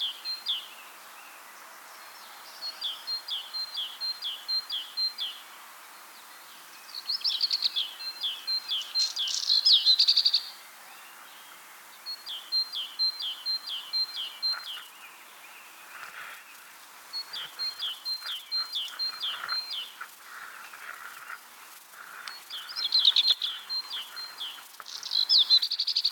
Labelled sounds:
Black Redstart (Phoenicurus ochruros)
- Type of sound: song